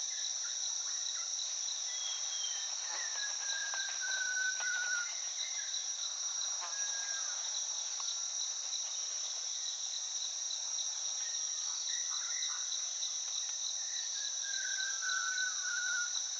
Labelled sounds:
Red-tailed Bristlebill (Bleda syndactylus)
- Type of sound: song
- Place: Mainaro, Kibale National Park, Kamwenge, Western Region, Uganda
- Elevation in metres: 1200
- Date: 2013-03-16 08:00